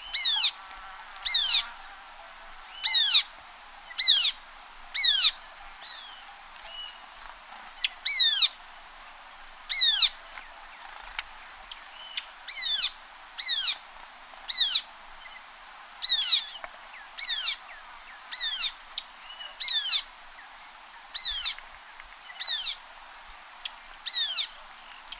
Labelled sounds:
Tropical Gnatcatcher (Polioptila plumbea)
- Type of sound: chamado